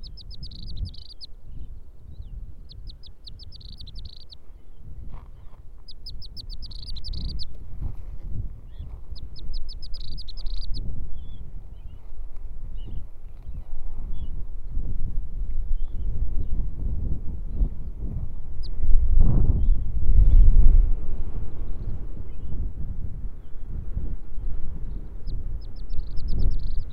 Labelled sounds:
Buff-winged Cinclodes (Cinclodes fuscus)
- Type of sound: song